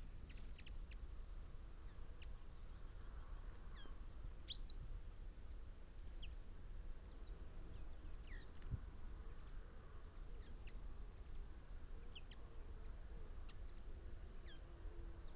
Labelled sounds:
Western Yellow Wagtail (Motacilla flava)
- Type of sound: call